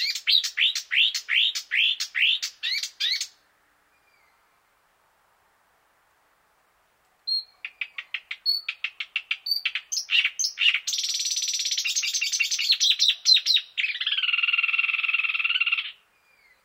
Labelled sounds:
Marsh Warbler (Acrocephalus palustris)
- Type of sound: song